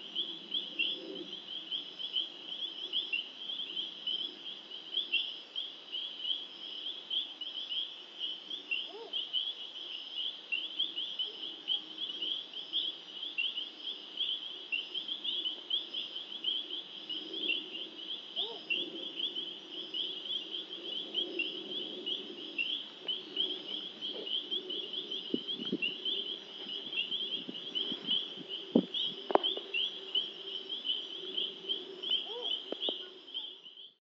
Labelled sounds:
Black-and-white Owl (Strix nigrolineata)
- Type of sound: call